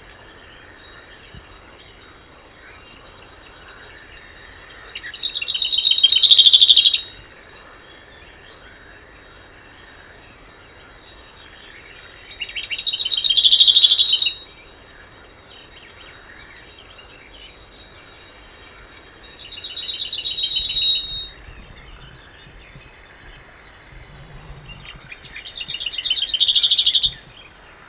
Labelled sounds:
Lesser Whitethroat (Curruca curruca)
- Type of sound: song